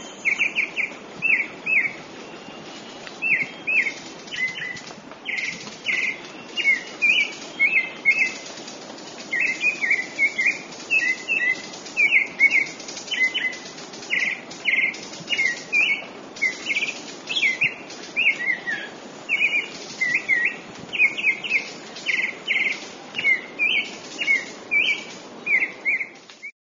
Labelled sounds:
Chestnut-bellied Thrush (Turdus fulviventris)
- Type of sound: song